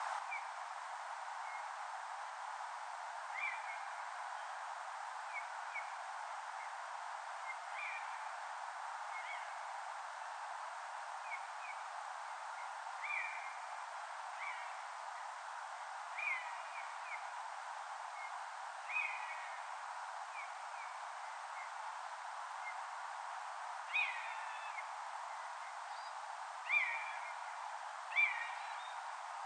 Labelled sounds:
Eurasian Jay (Garrulus glandarius)
- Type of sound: call
- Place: Siebentischwald, Augsburg, Bavarian Swabia, Bavaria(katta 1), Germany
- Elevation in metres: 500
- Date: 2016-02-11 13:00
- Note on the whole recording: "buzzard call" -- in mixed forest -- sound was trapped - background: "Pyrrh. pyrrhula? or Loxia curvirostra?"